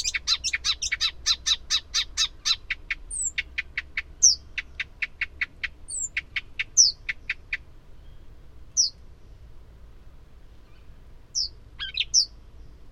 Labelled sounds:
Marsh Warbler (Acrocephalus palustris)